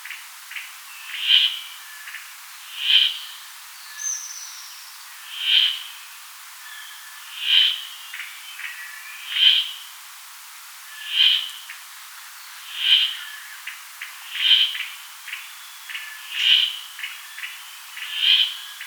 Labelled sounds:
Dark Batis (Batis crypta)
- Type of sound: song